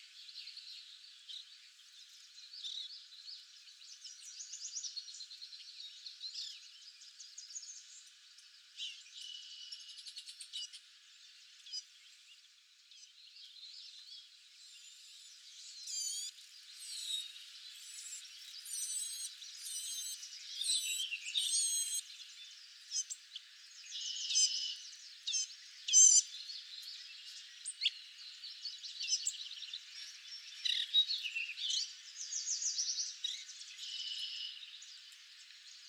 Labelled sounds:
Blue-grey Gnatcatcher (Polioptila caerulea)